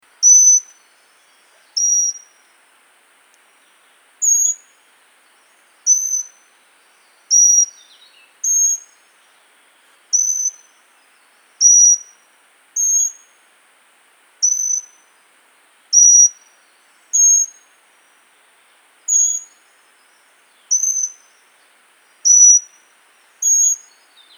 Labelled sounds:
Pygmy Cupwing (Pnoepyga pusilla)
- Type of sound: song
- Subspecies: rufa
- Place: Gede Pangrango National Park, West Java Province, Java, Indonesia
- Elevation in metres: 1700
- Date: 2016-07-17 07:19